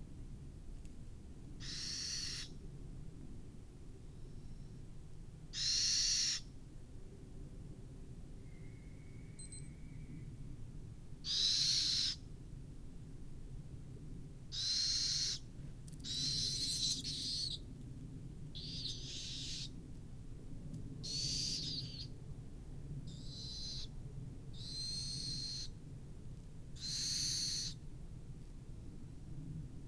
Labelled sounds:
Little Owl (Athene noctua)
- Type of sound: call